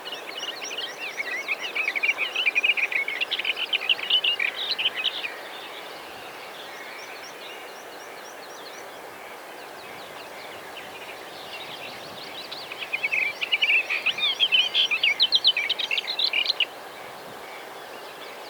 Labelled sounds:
Booted Warbler (Iduna caligata)
- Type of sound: song